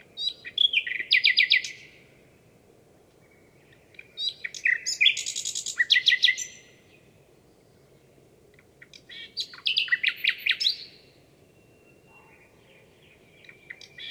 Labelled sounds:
Common Nightingale (Luscinia megarhynchos)
- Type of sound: song